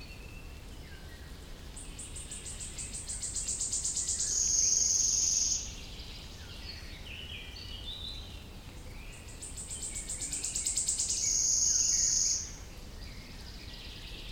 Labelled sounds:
Wood Warbler (Phylloscopus sibilatrix)
- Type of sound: song